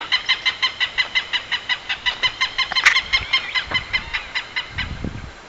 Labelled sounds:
Southern Lapwing (Vanellus chilensis)
- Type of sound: alarm call
- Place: Bachaquero, Venezuela
- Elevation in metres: 15
- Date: 2011-03-14